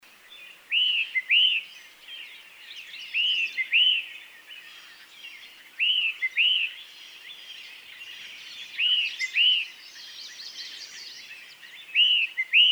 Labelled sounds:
Tufted Titmouse (Baeolophus bicolor)
- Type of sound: song
- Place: Limerick (near Linfield), Montgomery County, Pennsylvania, United States
- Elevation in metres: 40
- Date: 2017-06-10 06:30